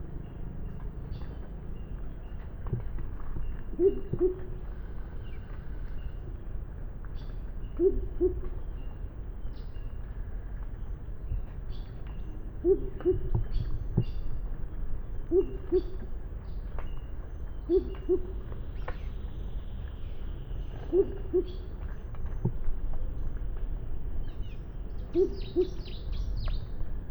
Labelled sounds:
Lesson's Motmot (Momotus lessonii)
- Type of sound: song